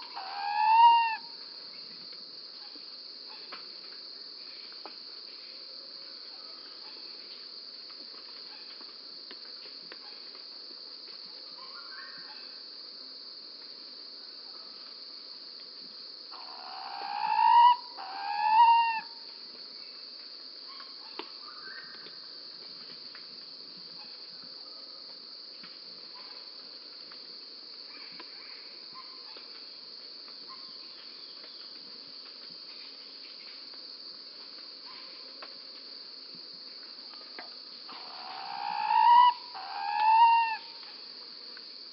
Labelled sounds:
North Moluccan Pitta (Erythropitta rufiventris)
- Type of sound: song